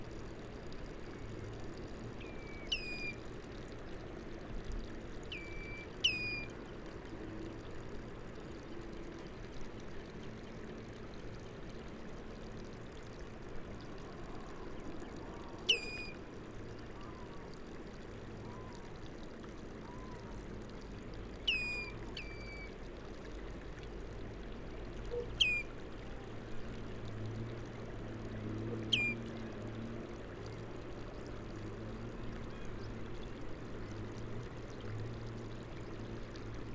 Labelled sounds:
Common Redshank (Tringa totanus)
- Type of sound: call
- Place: Dervaig, Argyll and Bute, Scotland, United Kingdom
- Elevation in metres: 10
- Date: 2015-04-15 08:00
- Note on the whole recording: Redshank call ... not filtered ... parabolic ... and introducing the Forestry Commission as a background noise